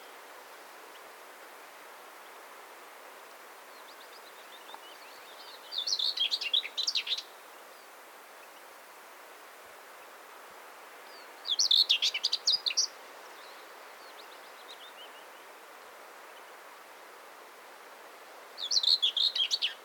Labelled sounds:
Common Whitethroat (Curruca communis)
- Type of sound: song